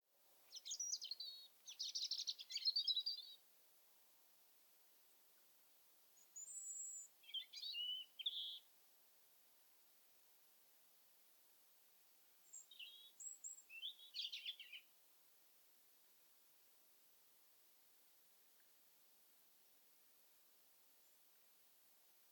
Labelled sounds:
European Robin (Erithacus rubecula)
- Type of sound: song
- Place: Hernar, Øygarden, Vestland, Norway
- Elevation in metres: 10
- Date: 2020-10-15 12:17